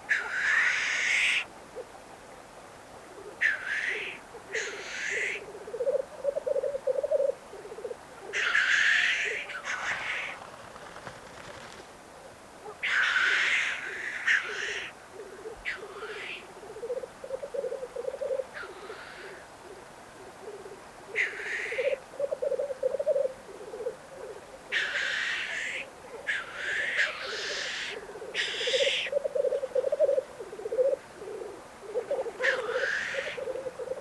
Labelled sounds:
Black Grouse (Lyrurus tetrix)